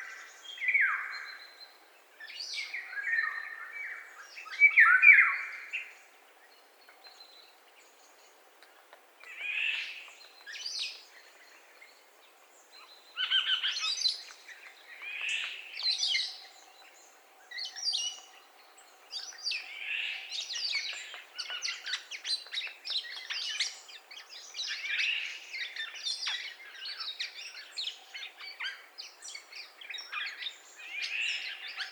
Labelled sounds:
Eurasian Golden Oriole (Oriolus oriolus)